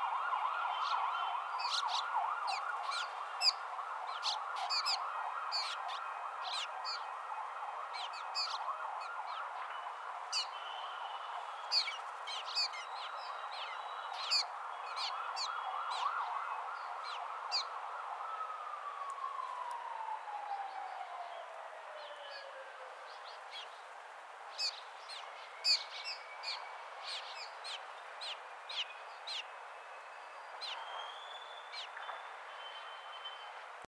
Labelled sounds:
Chestnut-collared Swallow (Petrochelidon rufocollaris)